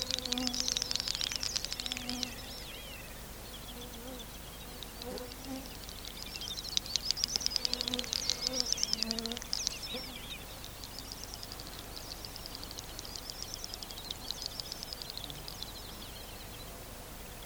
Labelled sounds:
Great Snipe (Gallinago media)
- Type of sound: song